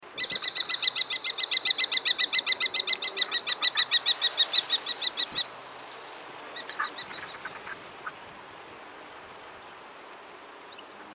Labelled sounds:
Common Kestrel (Falco tinnunculus)
- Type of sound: call
- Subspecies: canariensis
- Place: Erjos, Tenerife, Canarias, Spain
- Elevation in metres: 1000
- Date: 2016-07-29